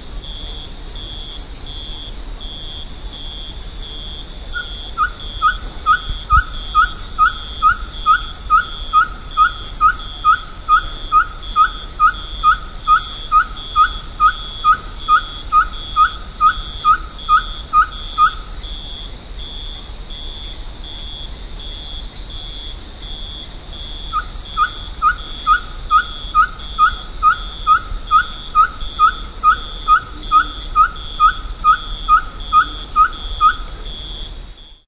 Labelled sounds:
Ferruginous Pygmy Owl (Glaucidium brasilianum)
- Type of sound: song